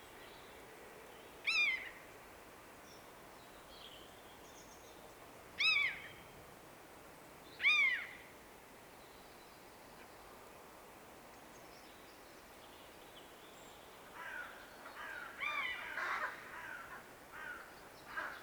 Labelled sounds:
Common Buzzard (Buteo buteo)
- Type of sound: call
- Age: adult
- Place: Roughtor Farm, Cornwall, England, United Kingdom
- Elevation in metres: 280
- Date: 2020-01-10 16:32
- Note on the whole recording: Starling roosts can attract many raptors. At this location, buzzards can be seen waiting in the trees in the afternoon for the murmurations to begin. They make calls apparently in excitement as the starlings appear. At the time of this recording, the starlings were gathering nearby ready to go to the roost, but are not heard in this clip; the background sound is that of the wind in the trees. A peregrine is also possibly heard in the background from 0:44 to 55s. Also see my recording XC518963 for a better recording of a peregrine a few minutes later. EQ adjusted only slightly below 1000 Hz to reduce the sound of the wind. Recorded with an Olympus LS-12 and Sennheiser ME66